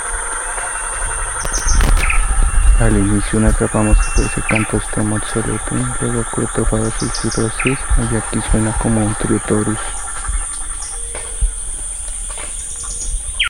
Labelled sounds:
Greater Ani (Crotophaga major)
- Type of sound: song